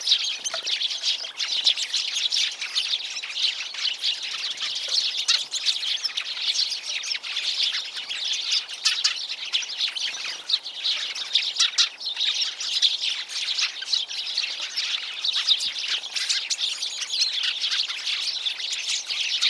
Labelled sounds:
Eurasian Tree Sparrow (Passer montanus)
- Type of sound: call